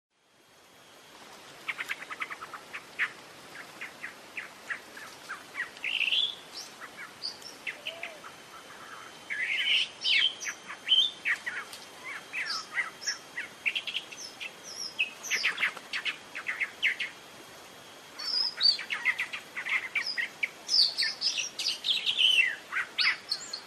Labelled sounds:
Long-tailed Mockingbird (Mimus longicaudatus)
- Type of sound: call, song
- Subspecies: albogriseus
- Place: Reserva Natural La Ceiba (Zapotillo - Loja) El Oro de Pilares, Ecuador
- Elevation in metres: 380
- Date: 2015-08-05 08:00
- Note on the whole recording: Some birds (5-6) singing in group, inside of a dry forest